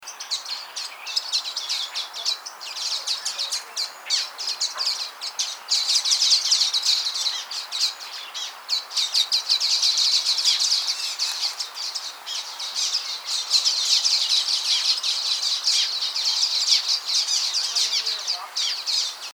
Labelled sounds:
Common Waxbill (Estrilda astrild)
- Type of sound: call
- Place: Malawi - Luwawa Forest Lodge area, Mzimba, Northern Region, Malawi
- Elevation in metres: 1600
- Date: 2015-11-29 07:15